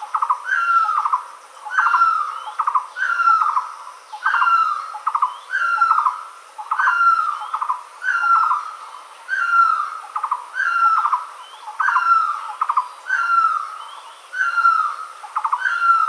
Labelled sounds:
Great Barbet (Psilopogon virens)
- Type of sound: song